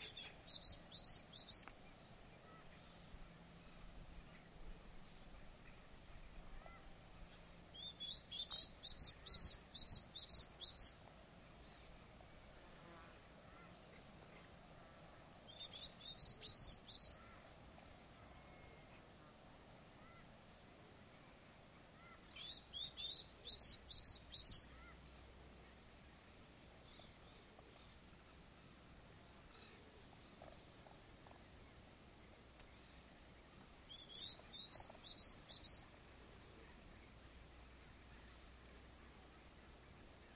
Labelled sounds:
Masked Gnatcatcher (Polioptila dumicola)
- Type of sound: song